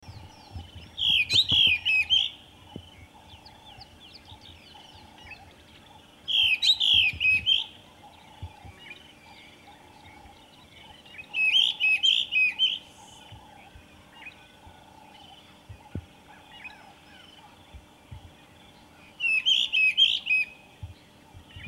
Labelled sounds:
Kurrichane Thrush (Turdus libonyana)
- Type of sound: song
- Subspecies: libonyana
- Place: Nylsvley Nature Reserve, South Africa
- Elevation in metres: 1100
- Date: 2004-10-25 06:30
- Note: Singing from a tree shortly after dawn